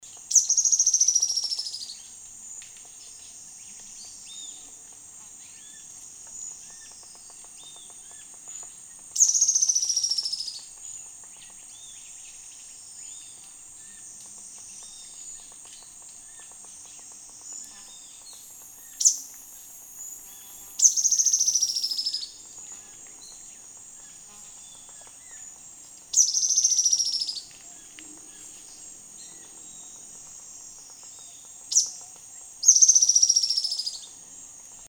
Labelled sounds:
Ornate Stipplethroat (Epinecrophylla ornata)
- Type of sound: canto
- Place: Trilha do Rio Parauapebas - Carajás, Parauapebas-PA, Pará, Brazil
- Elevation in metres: 165
- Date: 2017-04-02 16:45
- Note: habitat:Amazônia - Centro Xingu; recorder:Sony PCM-M10; microphone:Sennheiser ME-066; volume setting:6.; weather:Nublado